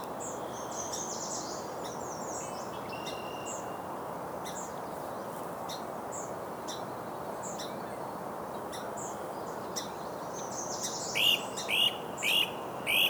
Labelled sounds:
Great Crested Flycatcher (Myiarchus crinitus)
- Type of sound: song